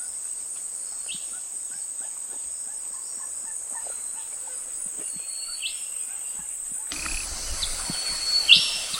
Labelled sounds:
Drab Whistler (Pachycephala griseonota)
- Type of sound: song
- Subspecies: cinerascens
- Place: Weda, Central Halmahera, North Maluku, Indonesia
- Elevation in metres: 200
- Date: 2013-09-16 09:30
- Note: first two songs a bit behind the mic then the last I turned to the bird